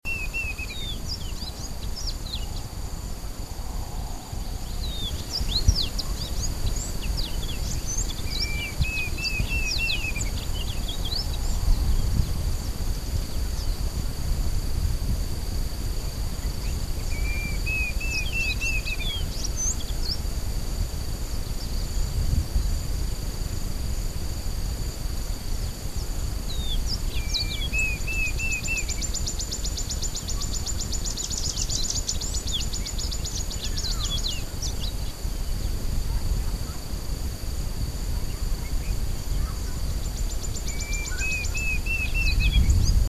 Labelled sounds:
Diederik Cuckoo (Chrysococcyx caprius)
- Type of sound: song
- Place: Xanadu Farm, Lusaka, Zambia
- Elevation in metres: 1400
- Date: 2010-01-02